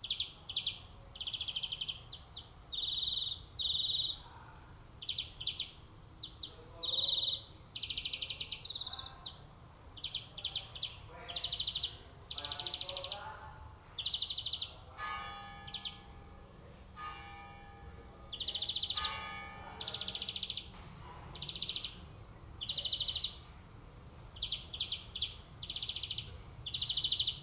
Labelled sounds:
European Greenfinch (Chloris chloris)
- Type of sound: song